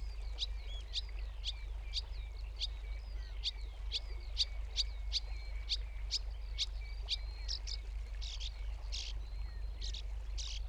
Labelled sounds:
Marsh Warbler (Acrocephalus palustris)
- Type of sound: song